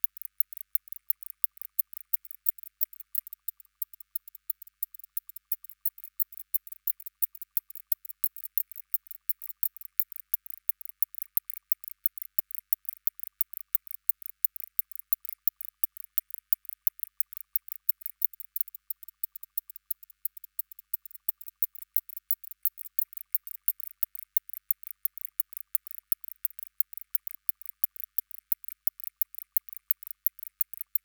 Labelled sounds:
Hvar Saw Bush-cricket (Barbitistes kaltenbachi)
- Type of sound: calling song